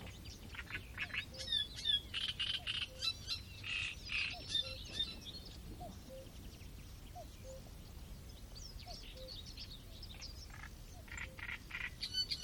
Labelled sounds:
Great Reed Warbler (Acrocephalus arundinaceus)
- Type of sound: song